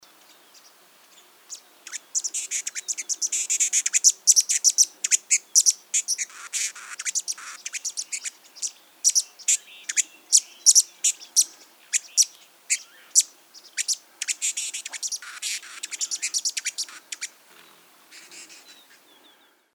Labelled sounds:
Hyacinth Visorbearer (Augastes scutatus)
- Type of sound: song
- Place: Parque Nacional da Serra do Cipó, Minas Gerais State, Brazil
- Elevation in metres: 1300
- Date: 2002-10-29 05:18
- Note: Rocky cerrado above the Hotel Chapeu do Sol. Perched on small tree in bushy vegetation along a dry stream. Different male from that recorded in XC84923